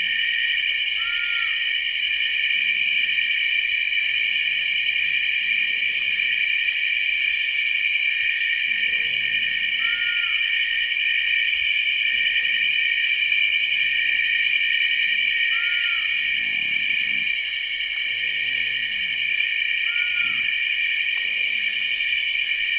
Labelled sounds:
Sandy Scops Owl (Otus icterorhynchus)
- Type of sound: song